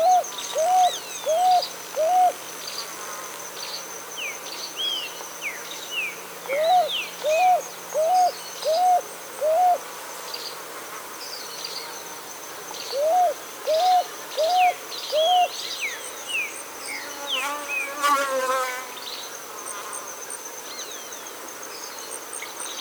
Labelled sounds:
Picui Ground Dove (Columbina picui)
- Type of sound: song